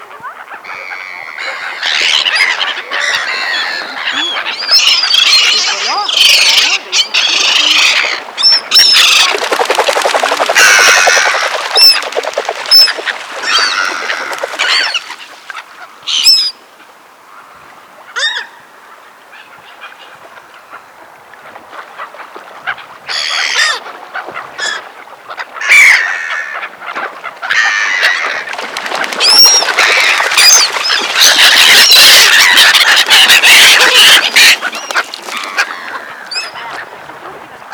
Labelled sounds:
Ring-billed Gull (Larus delawarensis)
- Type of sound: alarm call, call, flight call
- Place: Aytré, Charente-Maritime, Nouvelle-Aquitaine, France
- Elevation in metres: 0
- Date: 2017-12-16 17:00